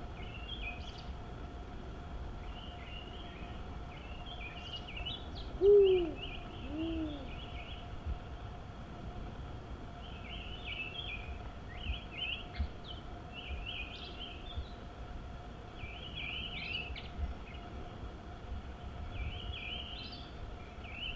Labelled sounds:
Spotted Eagle-Owl (Bubo africanus)
- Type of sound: call